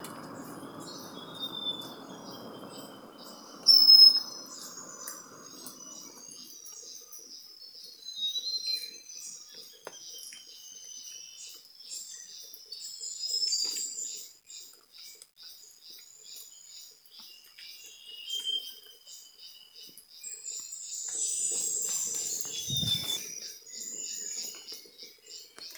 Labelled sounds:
Mountain Tailorbird (Phyllergates cucullatus)
- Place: Bukit Fraser, Pahang, Peninsular Malaysia, Malaysia
- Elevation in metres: 1300
- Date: 2019-05-30 08:00